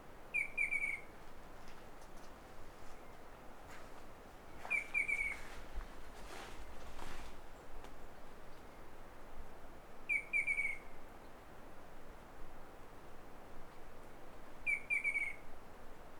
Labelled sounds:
Equatorial Antpitta (Grallaria saturata)
- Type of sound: song